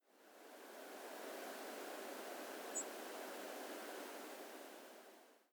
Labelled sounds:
European Robin (Erithacus rubecula)
- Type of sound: flight call, nocturnal flight call
- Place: Tychy Hetmańska (near Tychy), Tychy, śląskie, Poland
- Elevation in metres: 260
- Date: 2020-04-16 00:36